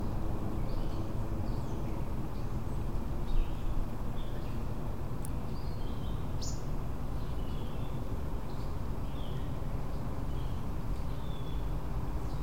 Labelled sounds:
Acadian Flycatcher (Empidonax virescens)
- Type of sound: call, song
- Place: Double Trouble State Park, Ocean County, New Jersey, United States
- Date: 2019-06-01 18:05
- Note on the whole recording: Life bird. Call and song. Second half of recording (distant calls and song) taken a few moments after end of first half